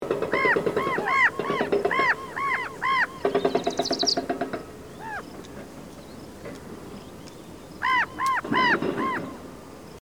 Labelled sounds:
Fan-tailed Raven (Corvus rhipidurus)
- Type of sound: call
- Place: Dhofar Governorate, Oman
- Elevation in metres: 600
- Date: 2018-11-15 15:50